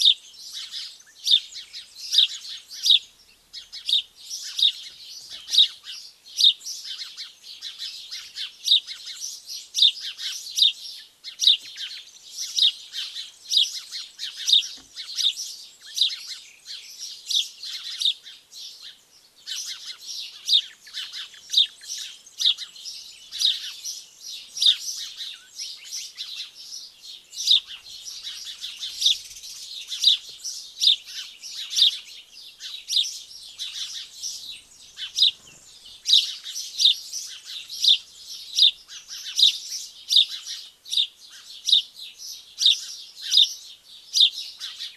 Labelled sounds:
House Sparrow (Passer domesticus)